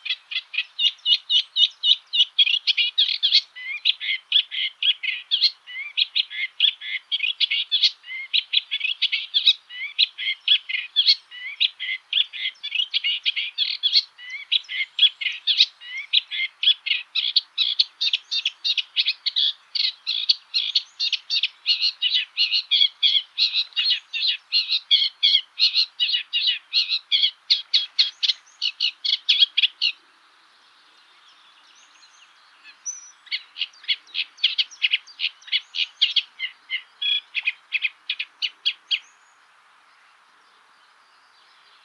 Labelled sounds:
Eurasian Reed Warbler (Acrocephalus scirpaceus)
- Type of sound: song